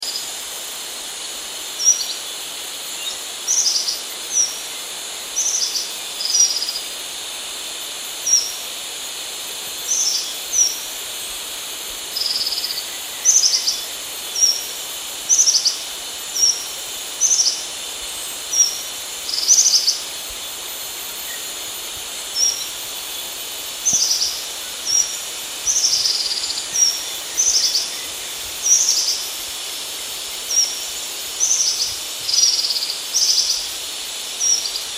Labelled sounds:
Bar-winged Flycatcher-shrike (Hemipus picatus)
- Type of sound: song
- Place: Bala, Thailand
- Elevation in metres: 80
- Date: 2018-04-24 08:00